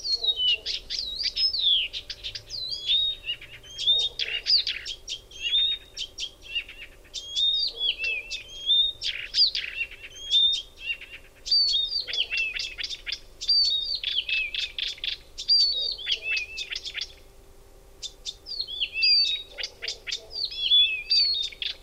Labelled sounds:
Blyth's Reed Warbler (Acrocephalus dumetorum)